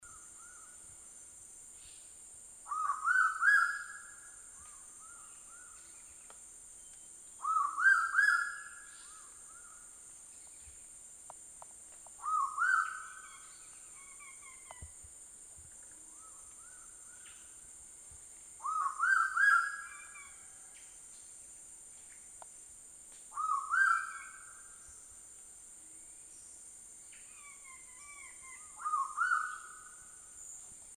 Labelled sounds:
Pacific Koel (Eudynamys orientalis)
- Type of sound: song
- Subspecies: cyanocephalus
- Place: Elevala River, Western Province, Papua New Guinea
- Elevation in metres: 200
- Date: 2009-07-16 09:00
- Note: ID based on range - Asian Koel not supposed to be in southern watershed